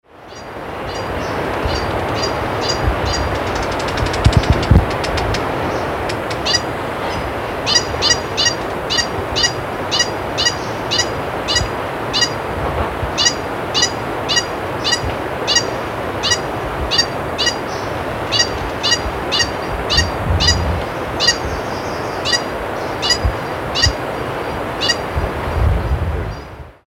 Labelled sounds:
Green Hermit (Phaethornis guy)
- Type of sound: song
- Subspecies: apicalis
- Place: Zamora-Chinchipe: Río Bombuscaro, Ecuador
- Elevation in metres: 1000
- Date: 2000-05-04 08:45